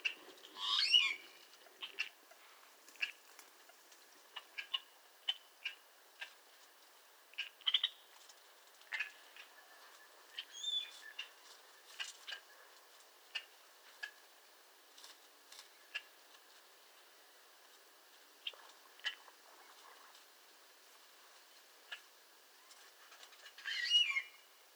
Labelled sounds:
Great-tailed Grackle (Quiscalus mexicanus)